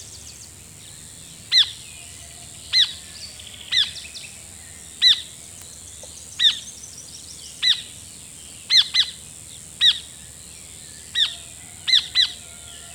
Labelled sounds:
Rufous Hornero (Furnarius rufus)
- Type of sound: call